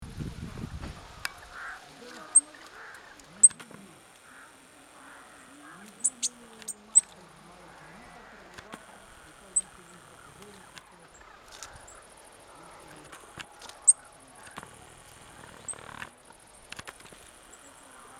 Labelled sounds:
Coal Tit (Periparus ater)
- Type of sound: call
- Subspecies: ater
- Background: Rook (Corvus frugilegus)
- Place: Toky, Pidvolochys'kyi district, Ternopil's'ka oblast, Ukraine
- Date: 2017-09-29 15:24
- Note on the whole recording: A bird jumps over a plum tree, in my garden